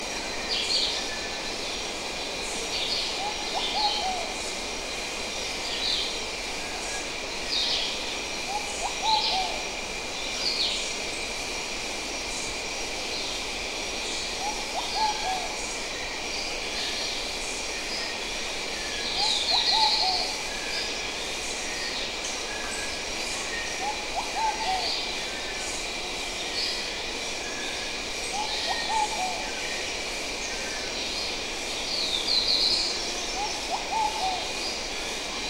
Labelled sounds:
Ruddy Pigeon (Patagioenas subvinacea)
- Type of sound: song
- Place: Cerro Humo, Sucre, Venezuela
- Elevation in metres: 600
- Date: 2003-07-30 09:15
- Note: ID certainty 100%. (Archiv. tape 174 side A track 10 seq. B)